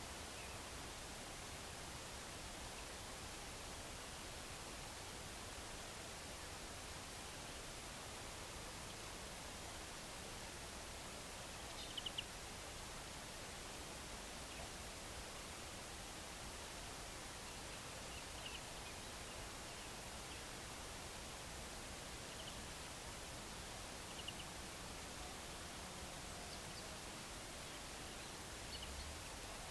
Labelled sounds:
European Greenfinch (Chloris chloris)
- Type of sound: call